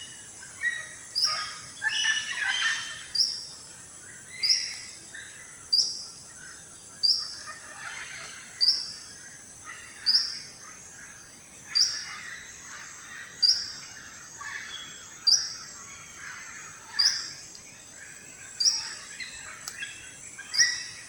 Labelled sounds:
Black-capped Pygmy Tyrant (Myiornis atricapillus)
- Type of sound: song